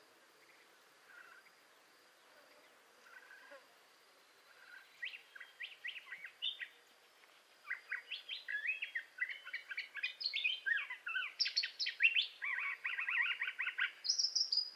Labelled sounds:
Curve-billed Thrasher (Toxostoma curvirostre)
- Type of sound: song